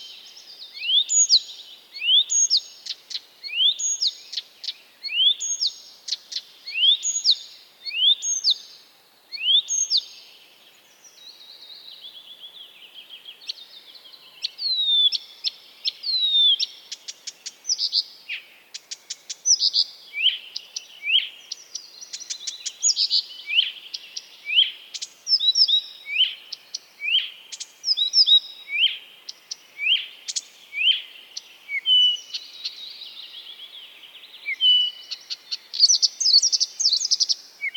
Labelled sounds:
Blyth's Reed Warbler (Acrocephalus dumetorum)
- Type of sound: song